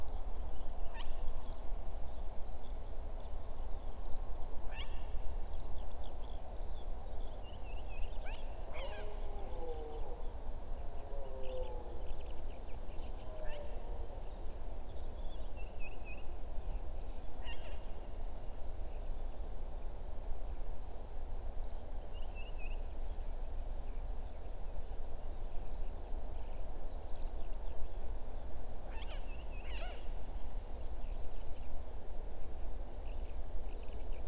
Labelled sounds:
Long-eared Owl (Asio otus)
- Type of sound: call, nocturnal flight call
- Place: Kurort Oberwiesenthal, Parkplatz Skistadion (near Oberwiesenthal), Sachsen, Germany
- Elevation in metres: 1100
- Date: 2022-10-11 22:04
- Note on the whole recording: Redwing and Skylark in the background are from tapelure for banding purposes